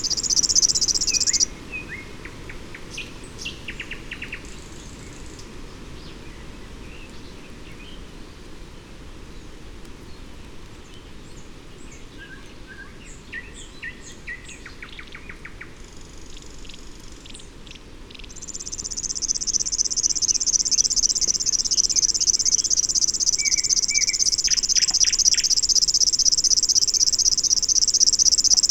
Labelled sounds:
River Warbler (Locustella fluviatilis)
- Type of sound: song